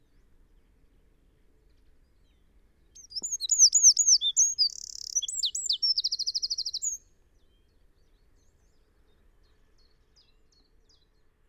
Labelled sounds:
Eurasian Wren (Troglodytes troglodytes)
- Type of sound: song
- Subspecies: troglodytes
- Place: Ryedale District, (near West Lutton), North Yorkshire, England, United Kingdom
- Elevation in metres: 100
- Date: 2019-04-16 07:02